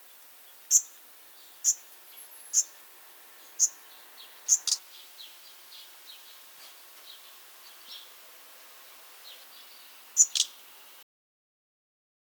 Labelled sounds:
Black Redstart (Phoenicurus ochruros)